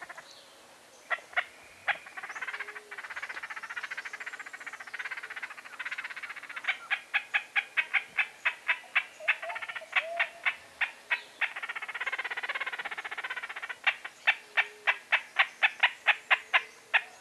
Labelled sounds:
Henna-capped Foliage-gleaner (Clibanornis rectirostris)